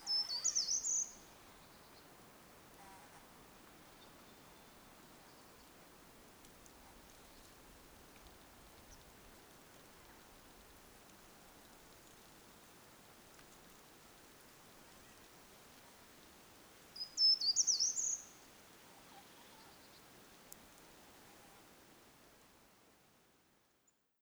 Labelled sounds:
Short-toed Treecreeper (Certhia brachydactyla)
- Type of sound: song